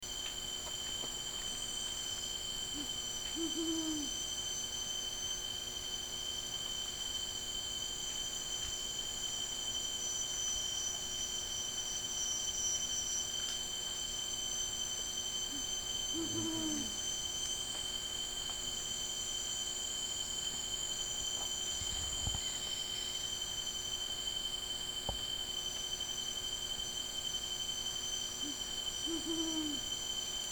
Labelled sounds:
Brown Wood Owl (Strix leptogrammica)
- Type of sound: song
- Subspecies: laotiana
- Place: Prey Srorng Community Forest, Oddar Meanchey Province, Cambodia
- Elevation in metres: 60
- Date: 2010-11-17 20:00